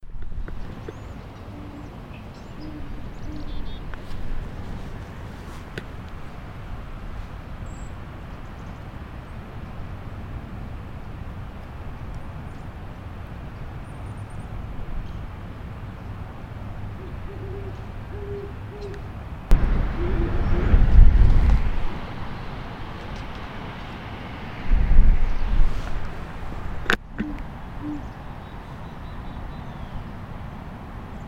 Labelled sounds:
Great Horned Owl (Bubo virginianus)
- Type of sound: song
- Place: Great Falls, Cascade County, Montana, United States
- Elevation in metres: 1000
- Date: 2016-02-26 12:24